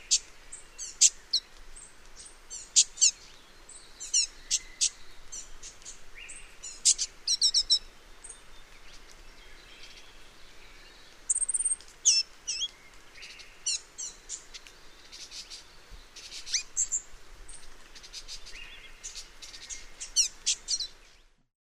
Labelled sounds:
Tasmanian Thornbill (Acanthiza ewingii)
- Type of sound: call